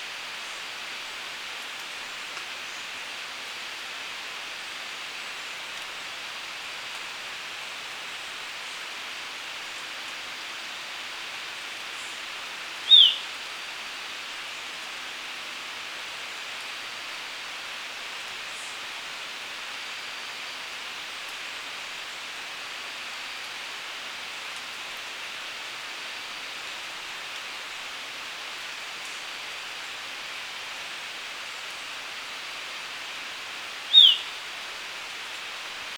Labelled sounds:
Ochre-breasted Antpitta (Grallaricula flavirostris)
- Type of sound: song